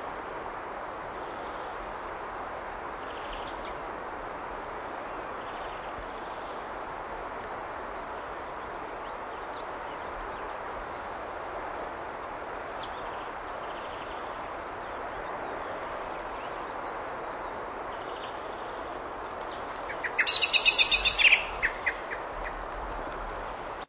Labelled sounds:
Common Blackbird (Turdus merula)
- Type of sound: song